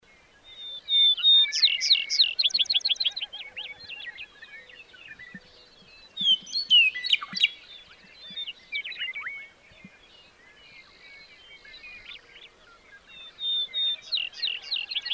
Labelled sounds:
Vesper Sparrow (Pooecetes gramineus)
- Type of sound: song
- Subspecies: confinis
- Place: Grasslands National Park of Canada (near Val Marie), Division No. 4, Saskatchewan, Canada
- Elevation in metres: 800
- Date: 2014-06-07 04:28